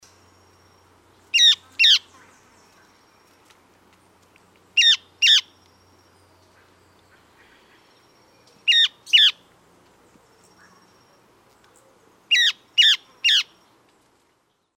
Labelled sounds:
Black-hooded Antwren (Formicivora erythronotos)
- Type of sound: call
- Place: 6km north of Perequê, RJ, Brazil
- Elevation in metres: 50
- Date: 2001-09-10 10:37
- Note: Overgrown abandoned banana plantation. Calls by male, moving around in undergrowth. Female present but did not vocalize